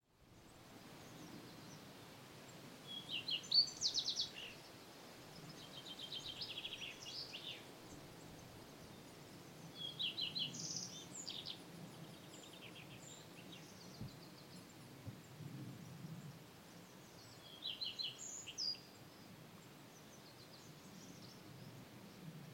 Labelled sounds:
Common Redstart (Phoenicurus phoenicurus)
- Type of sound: imitation, song
- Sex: male
- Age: adult
- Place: Longomel (near Ponte de Sor), Ponte de Sor, Portalegre District, Portugal
- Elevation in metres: 170
- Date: 2021-05-22 13:00